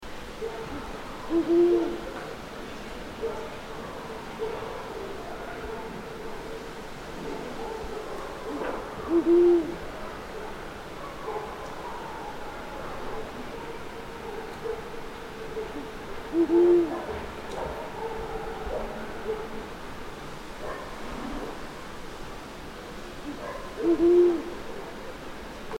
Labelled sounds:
Brown Wood Owl (Strix leptogrammica)
- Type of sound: call
- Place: Nainital, Uttarakhand, India
- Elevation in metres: 1940
- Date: 2016-08-04 23:00